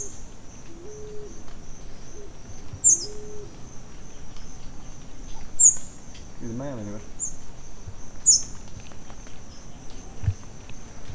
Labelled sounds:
Red-legged Honeycreeper (Cyanerpes cyaneus)
- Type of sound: song